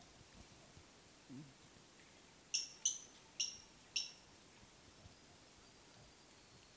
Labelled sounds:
Brown-breasted Bamboo Tyrant (Hemitriccus obsoletus)
- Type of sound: call
- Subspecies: zimmeri
- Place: Doutor Pedrinho, Santa Catarina, Brazil
- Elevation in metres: 550
- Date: 2018-07-07 08:00